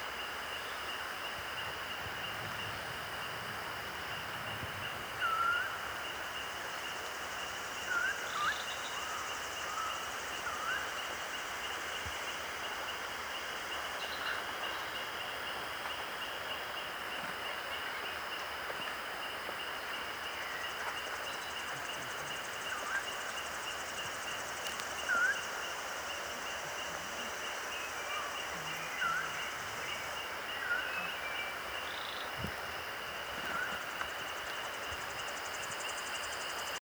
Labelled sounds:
Short-tailed Nighthawk (Lurocalis semitorquatus)
- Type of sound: flight call